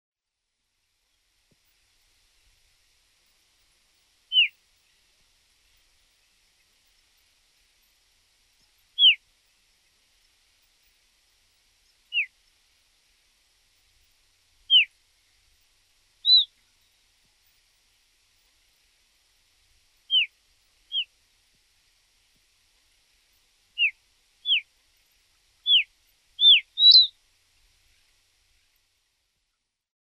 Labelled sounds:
Grey Monjita (Nengetus cinereus)
- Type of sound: call, song
- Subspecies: pepoaza
- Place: Argentina Estancia El Potrero (seccion Sur), Gualeguaychú, Entre Ríos, Argentina
- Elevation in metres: 49
- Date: 2008-05-08